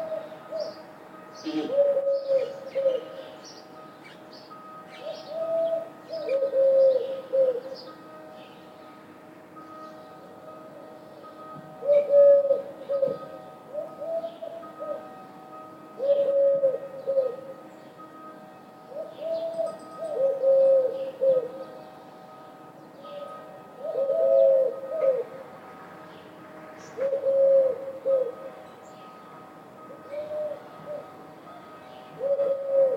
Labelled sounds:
Eurasian Collared Dove (Streptopelia decaocto)
- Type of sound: song